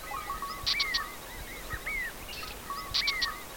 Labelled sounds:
Isabelline Shrike (Lanius isabellinus)
- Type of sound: call, song
- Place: Luna, Kutch, Gujarat, India
- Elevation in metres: 0
- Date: 2012-02-20 08:15